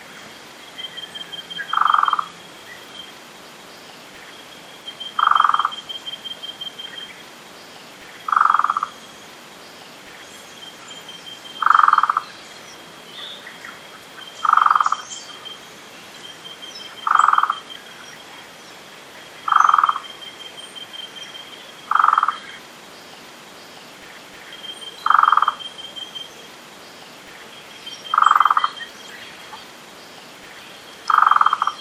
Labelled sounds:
Surucua Trogon (Trogon surrucura)
- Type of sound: call